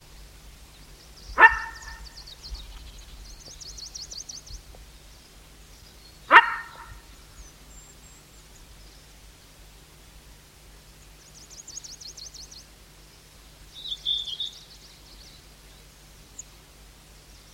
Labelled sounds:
White Eared Pheasant (Crossoptilon crossoptilon)
- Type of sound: call
- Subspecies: dolani
- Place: Qinghai; Nanqian Forest, China
- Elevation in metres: 3500
- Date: 2005-06-14
- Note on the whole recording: Previously published on AVoCet as AV4171. Certainty: 100%. ID determined by: seen. GPS: Threatened Birds of Asia. Habitat: in quite open grassy area, calling from rocks, quite exposed. noise reduction